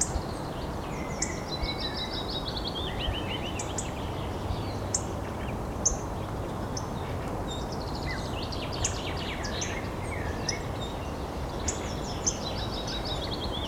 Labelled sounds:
Hawfinch (Coccothraustes coccothraustes)